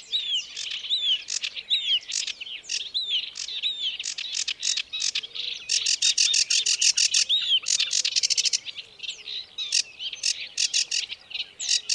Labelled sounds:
Sedge Warbler (Acrocephalus schoenobaenus)
- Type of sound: song